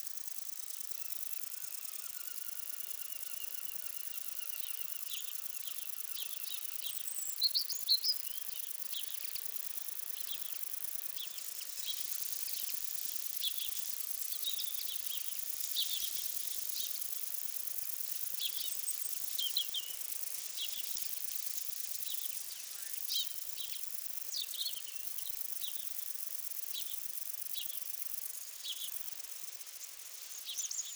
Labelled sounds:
Long-winged Conehead (Conocephalus fuscus)
- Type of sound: calling song
- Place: Île-de-Sein, Finistère, Bretagne, France
- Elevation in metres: 0
- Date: 2021-09-20 18:00